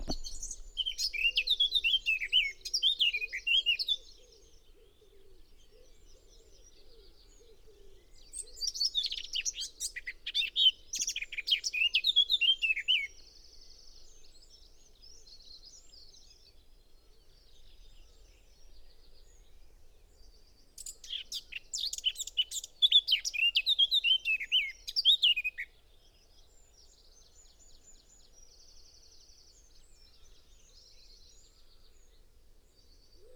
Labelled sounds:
Eurasian Blackcap (Sylvia atricapilla)
- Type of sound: song
- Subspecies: atricapilla
- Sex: male
- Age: adult
- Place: Ryedale District (near Helperthorpe), North Yorkshire, England, United Kingdom
- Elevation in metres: 80
- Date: 2023-05-17 06:34